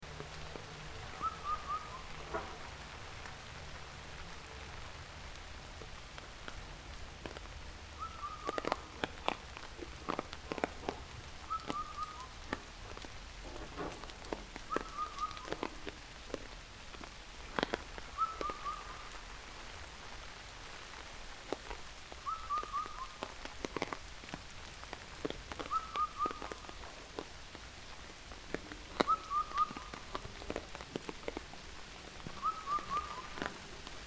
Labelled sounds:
Indian Cuckoo (Cuculus micropterus)
- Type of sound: song
- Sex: male
- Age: adult
- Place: Haiwan Forest Park, Fengxian, Shanghai, China
- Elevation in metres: 0
- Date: 2023-06-17 07:45